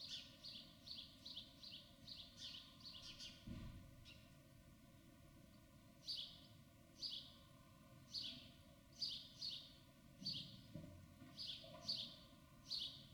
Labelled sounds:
House Sparrow (Passer domesticus)